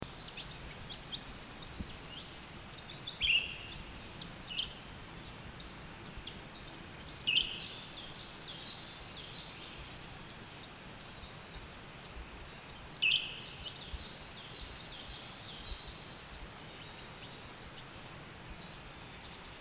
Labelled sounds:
Blue-winged Leafbird (Chloropsis moluccensis)
- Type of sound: call
- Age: adult
- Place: Telecom loop. Fraser's Hill (Bukit Fraser), Pahang, Malaysia
- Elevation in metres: 1300
- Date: 2022-06-02 07:00